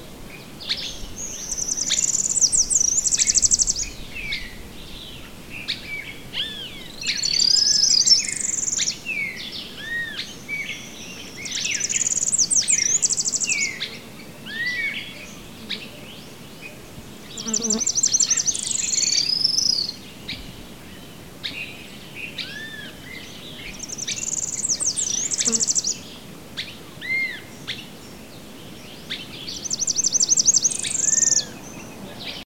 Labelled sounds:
Tropical Parula (Setophaga pitiayumi)
- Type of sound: song